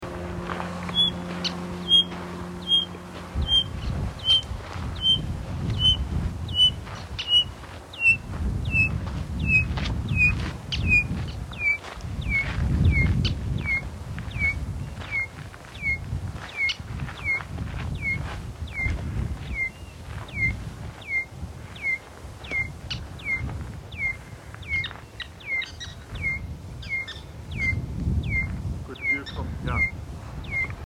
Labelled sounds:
Pririt Batis (Batis pririt)
- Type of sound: call
- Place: East of Pofadder (11km) on N14, Northern Cape, South Africa
- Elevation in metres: 905
- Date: 2003-09-18